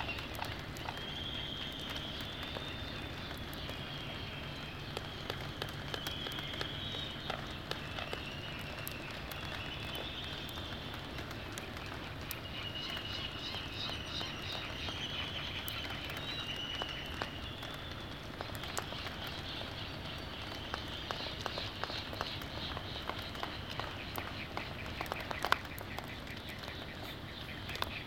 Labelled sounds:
Laysan Albatross (Phoebastria immutabilis)
- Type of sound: bill clappering